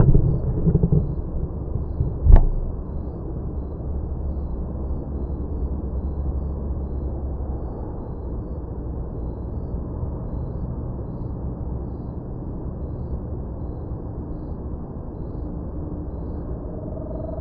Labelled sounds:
Eastern Screech Owl (Megascops asio)
- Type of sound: song
- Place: Camino al Parque la Estanzuela, Mexico
- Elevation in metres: 650
- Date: 2017-07-24 06:00
- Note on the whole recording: wildtronics mono amplified DR05. AUfilter, normalized -2 db